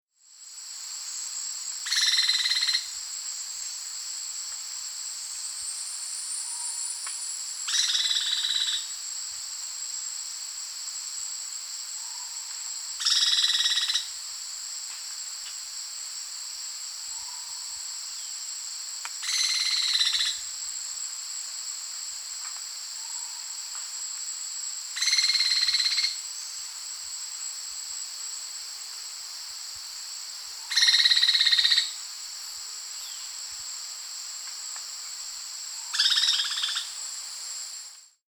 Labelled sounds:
Sooty Antbird (Percnostola fortis)